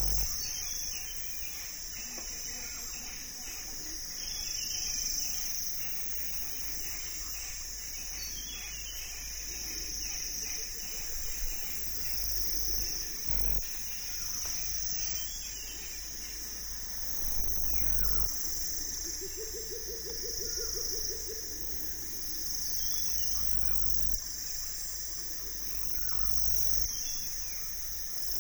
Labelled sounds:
Banggai Jungle Flycatcher (Cyornis pelingensis)
- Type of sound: song